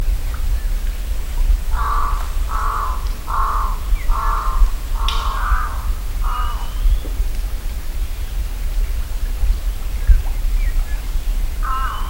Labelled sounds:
Large-billed Crow (Corvus macrorhynchos)
- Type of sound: call
- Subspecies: macrorhynchos
- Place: Rawa Danau, Padarincang, Serang, Banten, Indonesia
- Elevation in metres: 90
- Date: 1988-09-22 12:30